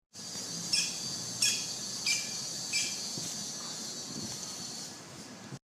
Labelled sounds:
Campo Flicker (Colaptes campestris)
- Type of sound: call
- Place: Buenos Aires, Ciudad Autónoma de Buenos Aires, Argentina
- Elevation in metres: 10
- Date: 2015-03-09 13:30